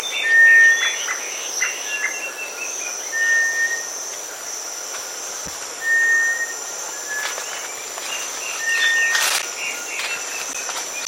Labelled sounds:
Cinereous Tinamou (Crypturellus cinereus)
- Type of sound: song
- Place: Cordillera Escalera, Koepcke's Hermit feeding station, San Martin, Peru
- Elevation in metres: 750
- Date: 2014-05-20 10:30